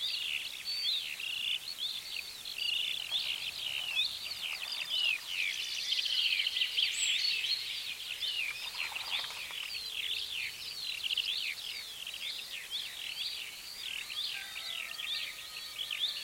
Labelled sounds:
Eurasian Hobby (Falco subbuteo)
- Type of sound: song